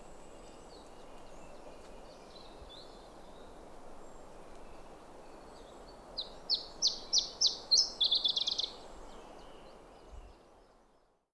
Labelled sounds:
Iberian Chiffchaff (Phylloscopus ibericus)
- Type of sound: song